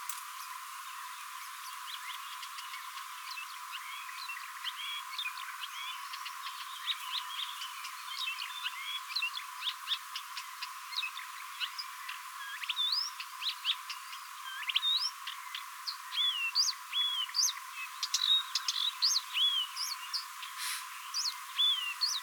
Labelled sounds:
Blyth's Reed Warbler (Acrocephalus dumetorum)
- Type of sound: song